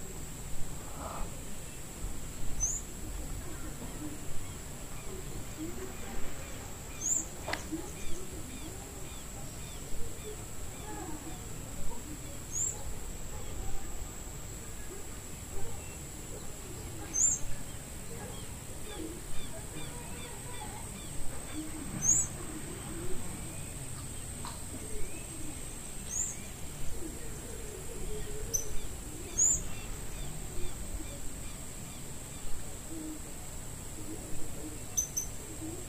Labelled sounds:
Sayaca Tanager (Thraupis sayaca)
- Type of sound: song